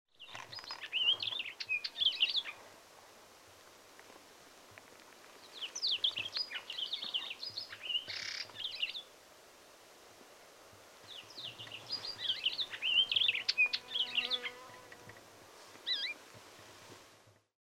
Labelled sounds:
White-throated Canary (Crithagra albogularis)
- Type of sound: song
- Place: Spreethoogte Pass, Namibia
- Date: 2016-11-07 8:00